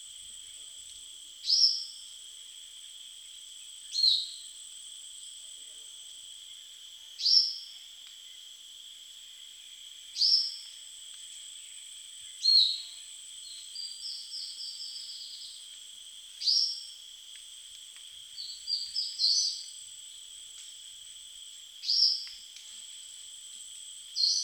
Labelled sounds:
Dot-winged Antwren (Microrhopias quixensis)
- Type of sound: song